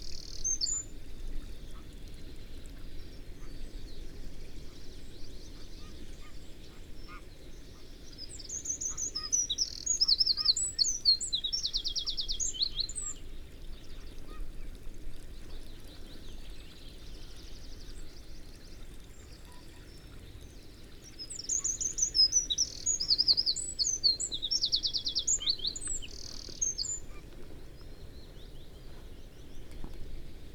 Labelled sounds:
Eurasian Wren (Troglodytes troglodytes)
- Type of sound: song